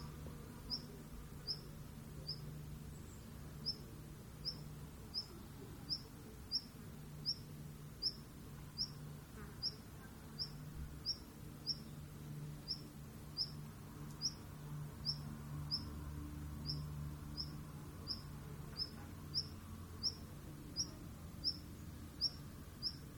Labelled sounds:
Black Redstart (Phoenicurus ochruros)
- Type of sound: call